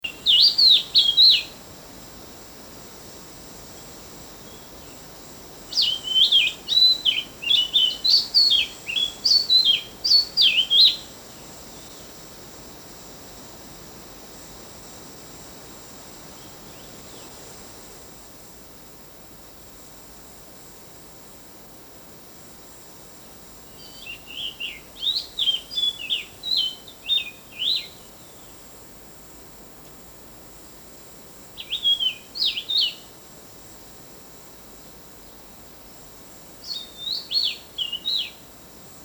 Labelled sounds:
Ranongga White-eye (Zosterops splendidus)
- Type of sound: song
- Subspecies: splendidus
- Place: Koriovuku, Ranongga, Solomon Islands
- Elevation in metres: 20